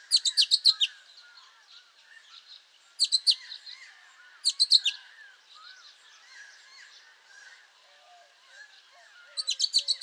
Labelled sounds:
House Finch (Haemorhous mexicanus)
- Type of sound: call